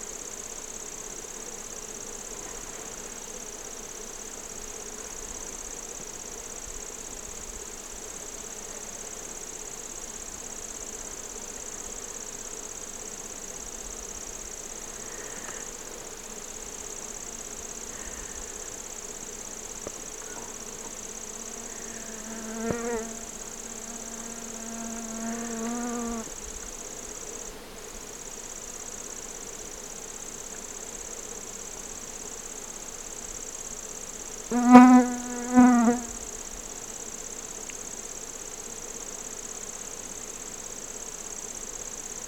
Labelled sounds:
Lanceolated Warbler (Locustella lanceolata)
- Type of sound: song